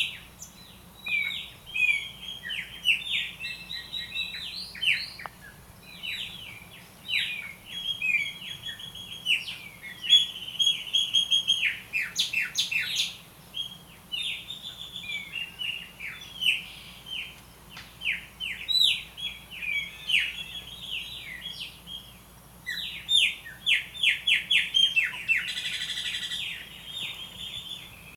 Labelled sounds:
Chopi Blackbird (Gnorimopsar chopi)